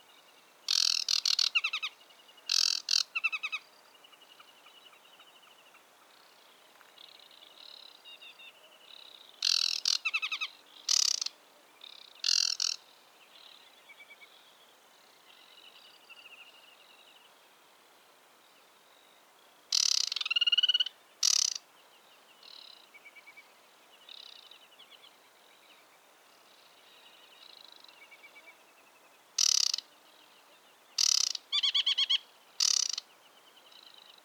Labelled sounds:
Aquatic Warbler (Acrocephalus paludicola)
- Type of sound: song